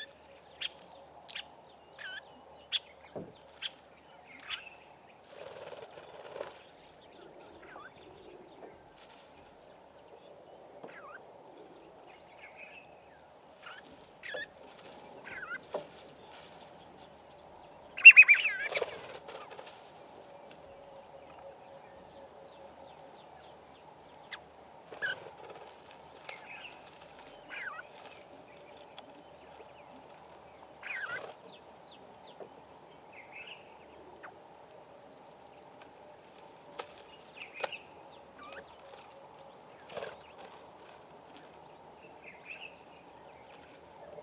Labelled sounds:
Red-faced Mousebird (Urocolius indicus)
- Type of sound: call
- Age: adult
- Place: Makana Local Municipality (near Fort Brown), Western District, Eastern Cape, South Africa
- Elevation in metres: 280
- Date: 2021-04-17 08:00
- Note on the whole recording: Soft contact calls from a small flock of mousebirds foraging on berries in a bush on the roadside on a warm morning in autumn. In this clip you can hear them fluttering around in the foliage